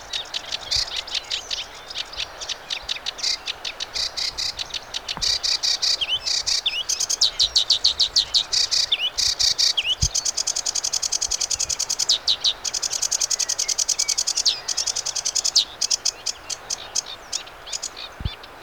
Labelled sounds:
Sedge Warbler (Acrocephalus schoenobaenus)
- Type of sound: song